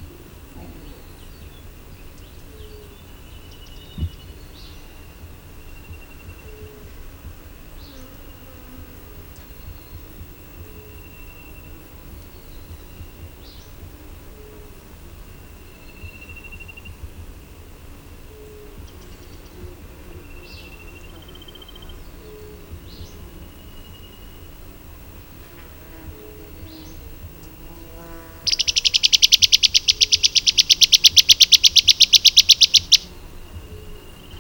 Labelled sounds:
White-throated Tyrannulet (Mecocerculus leucophrys)
- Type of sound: song